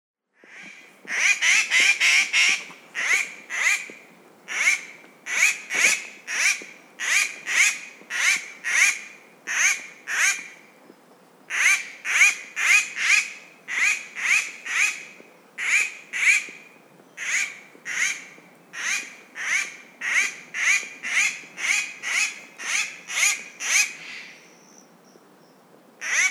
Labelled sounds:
Azure-hooded Jay (Cyanolyca cucullata)
- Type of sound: call
- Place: Oaxaca-Tuxtepec Highway, above Valle Nacional, Oaxaca, Mexico
- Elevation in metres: 1600
- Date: 2017-12-22 09:30
- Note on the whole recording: Vocalizations from a pair before (until about 1:09) and after playback as they came in to us to scold, then descended down steep creek bed in thick understory. Between 1-6m of ground in subtropical cloudforest along road. More rapid vocalization at end usually given in flight